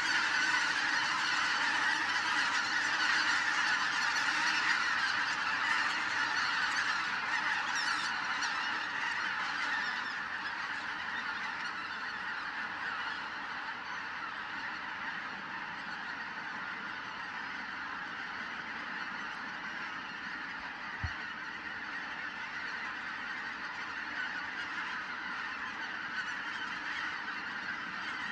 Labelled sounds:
Greater White-fronted Goose (Anser albifrons)
- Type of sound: flight call